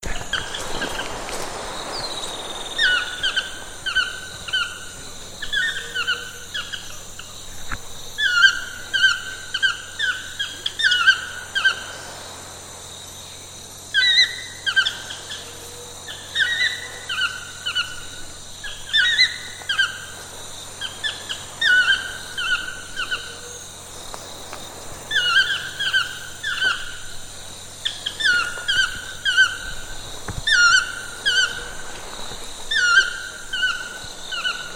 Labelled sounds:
Yellow-throated Toucan (Ramphastos ambiguus)
- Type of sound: Call
- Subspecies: swainsonii
- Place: Gulfo Dulce (area), Costa Rica
- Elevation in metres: 0